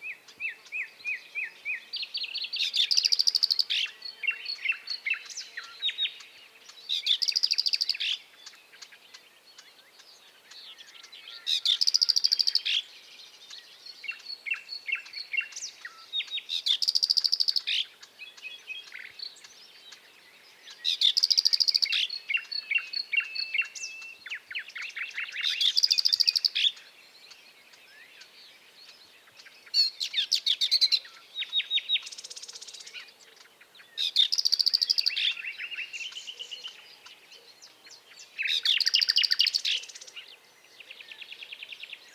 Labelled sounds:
Common Whitethroat (Curruca communis)